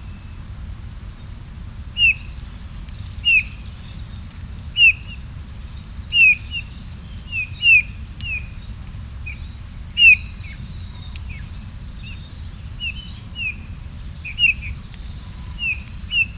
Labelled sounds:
Eurasian Bullfinch (Pyrrhula pyrrhula)